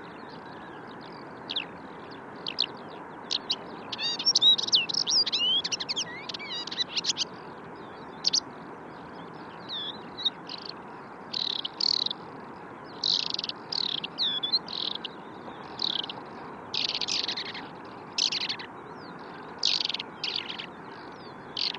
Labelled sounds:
Mediterranean Short-toed Lark (Alaudala rufescens)